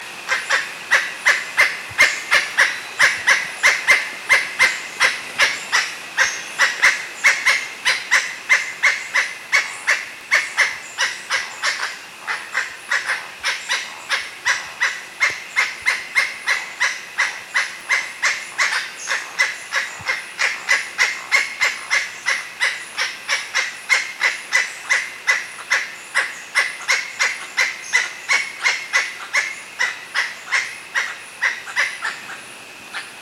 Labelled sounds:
White-throated Toucanet (Aulacorhynchus albivitta)
- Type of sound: song
- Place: El Morro road, Merida, Venezuela
- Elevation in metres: 2000
- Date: 2000-07-29 09:30
- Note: ID certainty 100%. (Archiv. tape 113 side B track 57 seq. A)